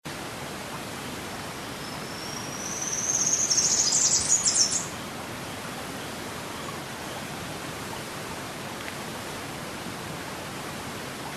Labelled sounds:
Three-striped Warbler (Basileuterus tristriatus)
- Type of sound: song
- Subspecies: tristriatus
- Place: Zamora-Chinchipe: Filo de Chumbiriatza, tepui 4.5 km SW Las Orchideas, above "Cabañas Yankuam", Nangaritza Valley, Ecuador
- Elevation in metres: 1550
- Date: 2007-04-10 10:20